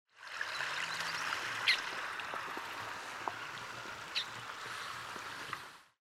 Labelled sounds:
Brandt's Mountain Finch (Leucosticte brandti)
- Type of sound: call
- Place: Er La pass, Qinghai, China
- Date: 2019-07-11 11:00